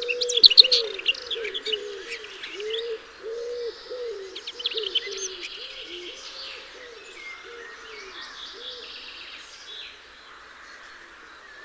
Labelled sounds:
Lesser Whitethroat (Curruca curruca)